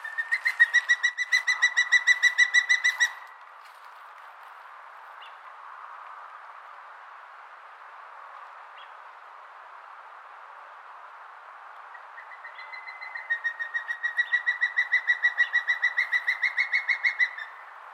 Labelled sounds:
Crowned Eagle (Stephanoaetus coronatus)
- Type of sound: call
- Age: juvenile
- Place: Baddaford Farm Stall, South Africa
- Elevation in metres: 480
- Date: 2017-06-07 16:30
- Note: White juvenile Crowned Eagle seen calling from a tall tree in a farm garden in the late afternoon